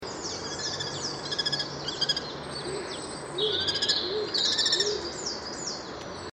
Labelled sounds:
Common Kestrel (Falco tinnunculus)
- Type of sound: call
- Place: London Borough of Haringey (near London), Greater London, England, United Kingdom
- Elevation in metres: 110
- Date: 2016-04-19 08:00